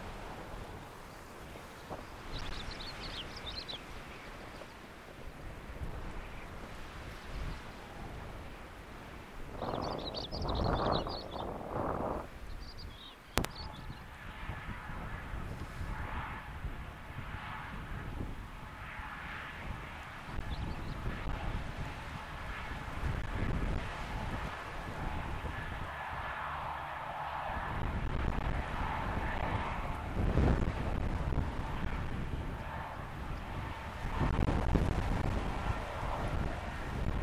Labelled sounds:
Przevalski's Finch (Urocynchramus pylzowi)
- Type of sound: song